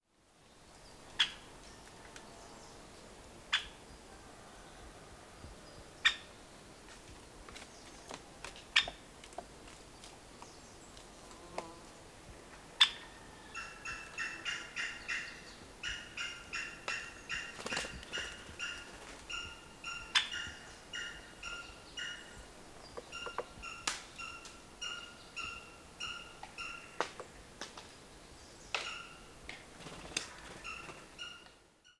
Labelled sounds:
Great Spotted Woodpecker (Dendrocopos major)
- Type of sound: call
- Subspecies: numidus
- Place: Ain Soltane, Ghardimaou, Jendouba, Tunisia
- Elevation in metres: 900
- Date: 2015-11-13 08:50
- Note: Levaillant's WP calls from 00:13